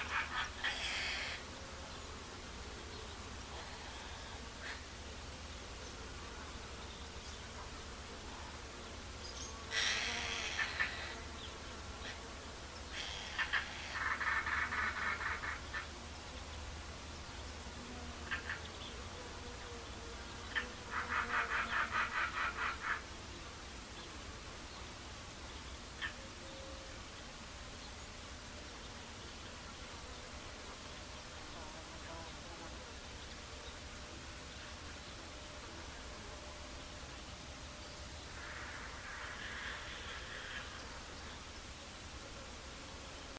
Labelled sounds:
European Roller (Coracias garrulus)
- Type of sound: call